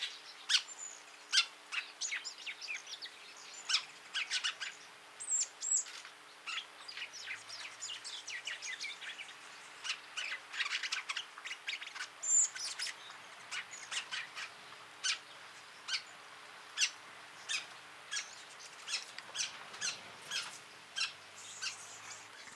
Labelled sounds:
Canyon Towhee (Melozone fusca)